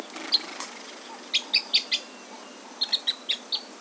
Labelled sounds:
Little Bee-eater (Merops pusillus)
- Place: Kilimanjaro International Airport (near Makao Mapya), Hai, Kilimanjaro Region, Tanzania
- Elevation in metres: 900
- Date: 2023-04-29 17:00